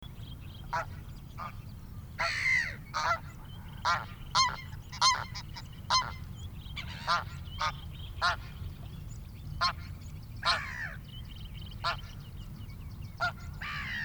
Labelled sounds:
Greylag Goose (Anser anser)
- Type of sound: call, flight call
- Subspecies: anser
- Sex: male
- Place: Thingvellir, Iceland
- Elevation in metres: 130
- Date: 1996-06-13